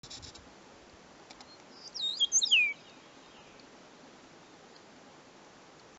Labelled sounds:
Eastern Meadowlark (Sturnella magna)
- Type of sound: song
- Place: Saboya, Boyacá, Colombia
- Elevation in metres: 2500
- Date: 2016-01-20 06:30